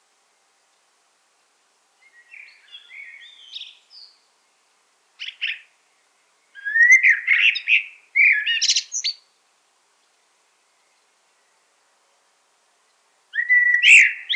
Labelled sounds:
Common Blackbird (Turdus merula)
- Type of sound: song
- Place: Arnhem, Arnhem, Gelderland, Netherlands
- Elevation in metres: 10
- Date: 2019-07-01 04:52